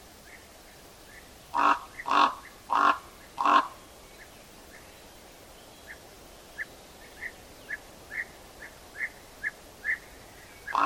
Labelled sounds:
Northern Raven (Corvus corax)
- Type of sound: call